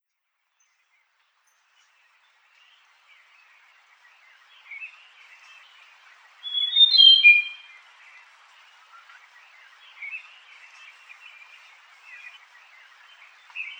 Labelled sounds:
White-tailed Robin (Myiomela leucura)
- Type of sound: song
- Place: Hong Kong, Tuen Mun District, New Territories, China
- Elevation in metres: 460
- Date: 2022-04-30 07:00